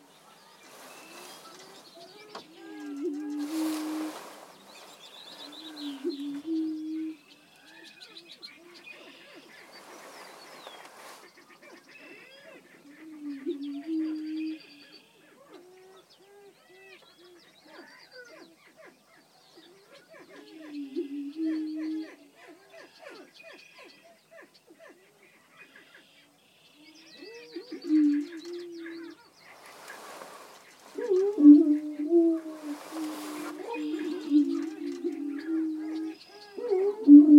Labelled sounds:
Greater Prairie Chicken (Tympanuchus cupido)
- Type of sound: song